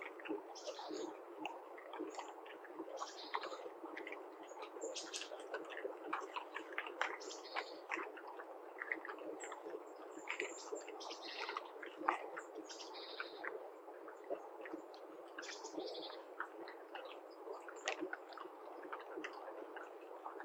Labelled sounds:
Great Tit (Parus major)
- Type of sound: call